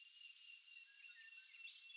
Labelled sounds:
Short-toed Treecreeper (Certhia brachydactyla)
- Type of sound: song
- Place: Boujan-sur-Libron, Hérault, Occitanie, France
- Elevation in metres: 50
- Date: 2020-05-12 12:00